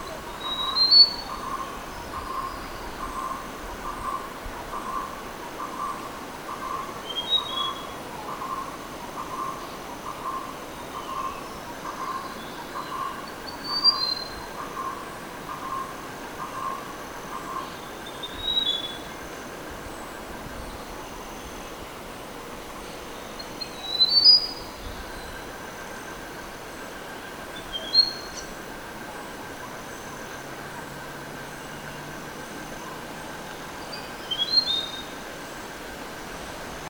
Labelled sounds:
Mountain Tailorbird (Phyllergates cucullatus)
- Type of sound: song